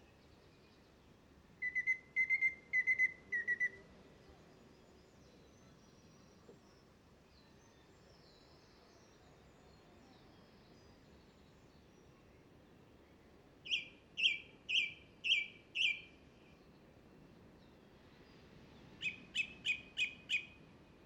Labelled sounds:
Song Thrush (Turdus philomelos)
- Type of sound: song